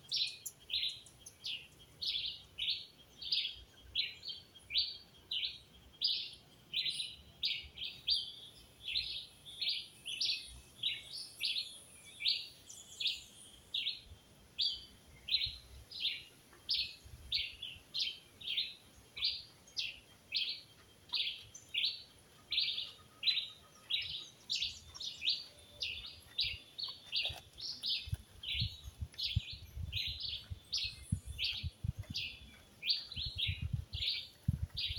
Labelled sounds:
Yellow-green Vireo (Vireo flavoviridis)
- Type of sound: song